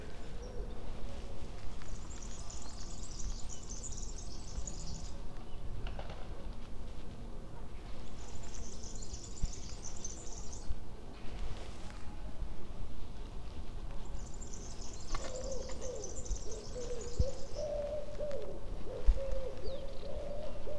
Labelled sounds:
European Serin (Serinus serinus)
- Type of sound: song, Chanting
- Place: Tala, Paphos, Cyprus
- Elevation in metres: 420
- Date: 2024-04-08 18:00